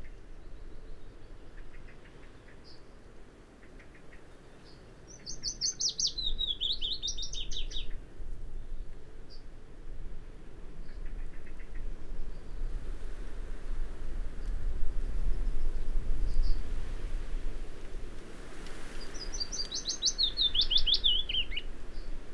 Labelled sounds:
Willow Warbler (Phylloscopus trochilus)
- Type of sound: song